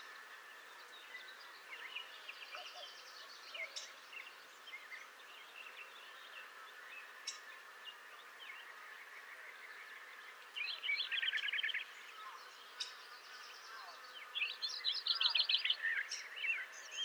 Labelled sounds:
Lincoln's Sparrow (Melospiza lincolnii)